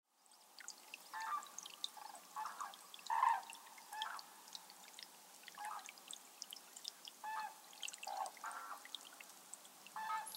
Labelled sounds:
Common Crane (Grus grus)
- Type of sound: flight call
- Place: Lümanda vald, Saaremaa, Estonia
- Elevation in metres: 0
- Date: 2017-07-20 22:05